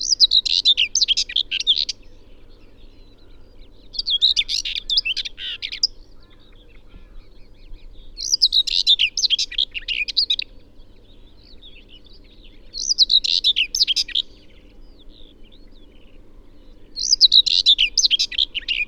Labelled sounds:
Common Whitethroat (Curruca communis)
- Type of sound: song